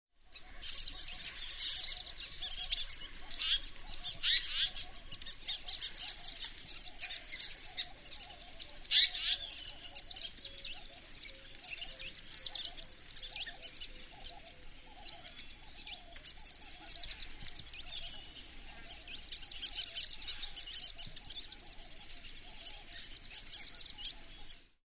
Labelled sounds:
Orange-cheeked Waxbill (Estrilda melpoda)
- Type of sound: call
- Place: Mole National Park, Ghana
- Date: 2022-03-16 07:00